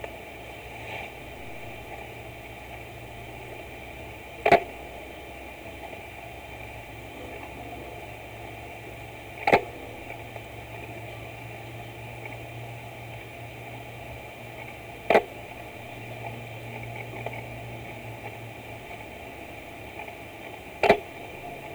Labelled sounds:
Poecilimon martinae